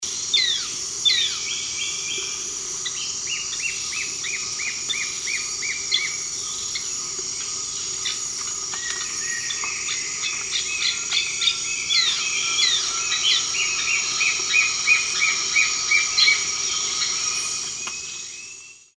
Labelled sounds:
Ochre-bellied Flycatcher (Mionectes oleagineus)
- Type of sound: call
- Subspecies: oleagineus
- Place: Sucumbíos: 'Sacha Lodge', n bank Río Napo, Ecuador
- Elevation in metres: 230
- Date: 1995-02-15 08:00